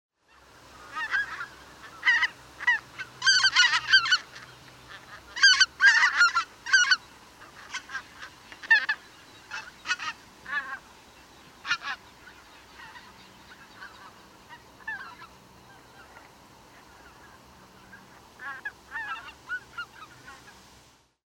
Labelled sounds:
Greater White-fronted Goose (Anser albifrons)
- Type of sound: flight call
- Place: Uitkerkse polders, West-Vlaanderen, Belgium
- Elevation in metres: 0
- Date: 2020-11-10 09:00